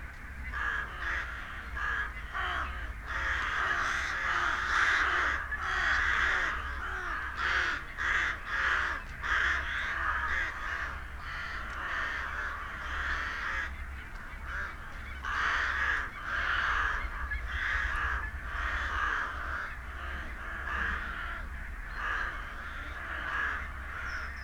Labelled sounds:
Rook (Corvus frugilegus)